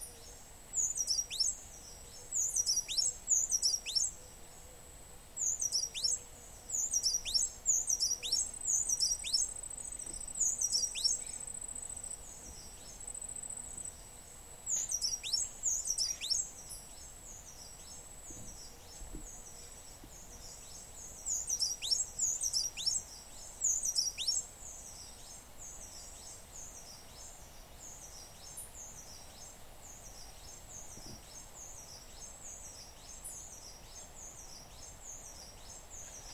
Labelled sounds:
Little Hermit (Phaethornis longuemareus)
- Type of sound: song